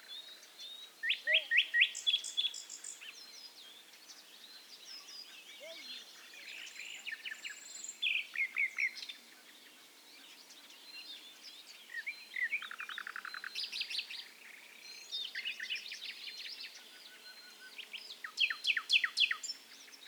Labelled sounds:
Common Nightingale (Luscinia megarhynchos)
- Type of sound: song